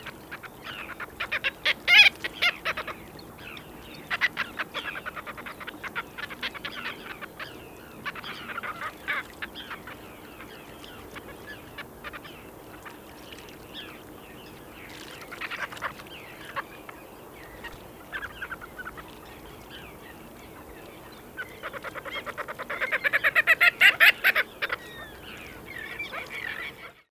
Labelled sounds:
Marbled Godwit (Limosa fedoa)
- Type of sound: call